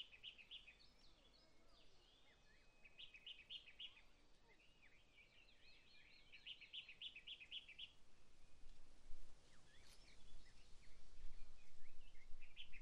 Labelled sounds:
Collared Finchbill (Spizixos semitorques)
- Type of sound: song